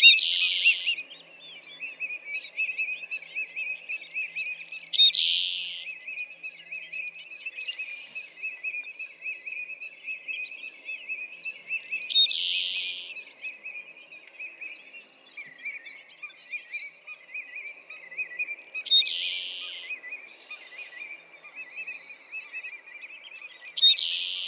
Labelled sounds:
Seaside Sparrow (Ammospiza maritima)
- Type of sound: song